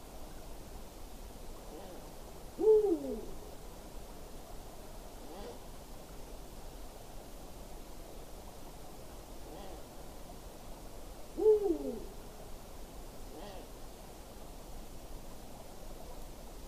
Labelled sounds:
Eurasian Eagle-Owl (Bubo bubo)